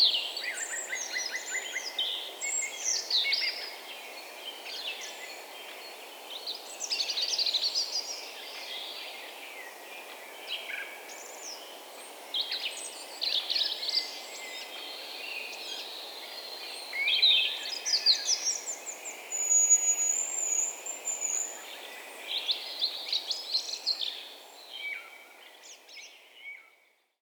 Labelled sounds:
Hazel Grouse (Tetrastes bonasia)
- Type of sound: song